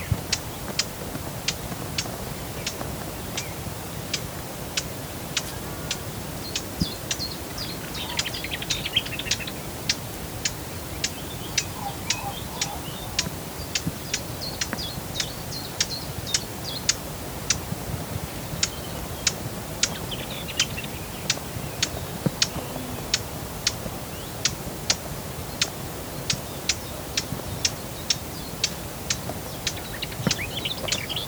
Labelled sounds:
Lesser Whitethroat (Curruca curruca)
- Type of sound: call